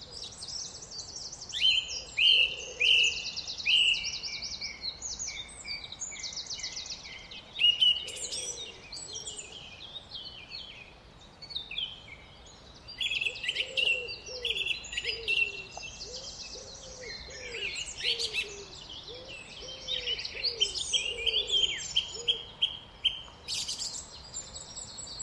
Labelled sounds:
Song Thrush (Turdus philomelos)
- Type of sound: song